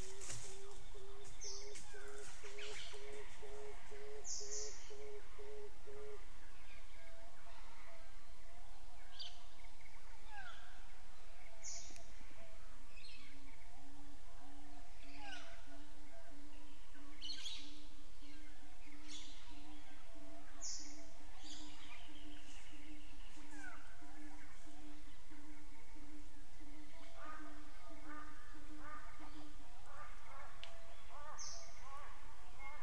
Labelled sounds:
Red-backed Buttonquail (Turnix maculosus)
- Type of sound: call